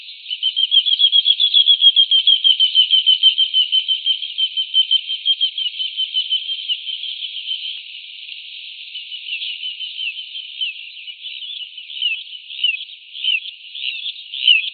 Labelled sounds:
Little Ringed Plover (Charadrius dubius)
- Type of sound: flight call, song
- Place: Costa Tropical (near Vélez de Benaudalla), Granada, Andalusia, Spain
- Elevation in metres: 90
- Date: 2014-05-05 10:30